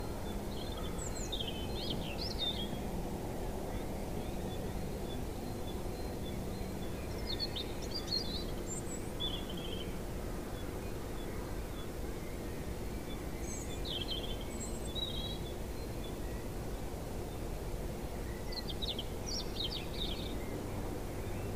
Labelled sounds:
European Robin (Erithacus rubecula)
- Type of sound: song
- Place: Roosendaal, Roosendaal, Noord-Brabant, Netherlands
- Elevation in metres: 10
- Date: 2020-04-05 06:25